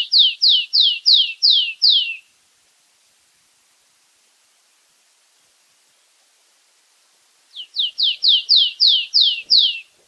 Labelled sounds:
Tree Pipit (Anthus trivialis)
- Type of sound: song